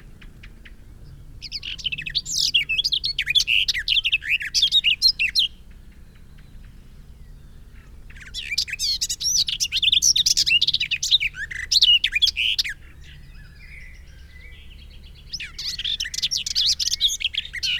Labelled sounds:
Garden Warbler (Sylvia borin)
- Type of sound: song